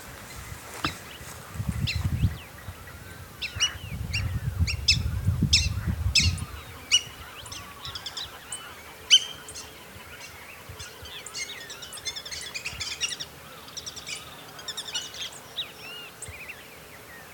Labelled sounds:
Black-bellied Whistling Duck (Dendrocygna autumnalis)
- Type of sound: call
- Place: Blumental, Teniente Primero Manuel Irala Fernández, Presidente Hayes, Paraguay
- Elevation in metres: 110
- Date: 2014-09-17 07:00
- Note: flight calls of two birds, then landing on a tree where are already perched two other birds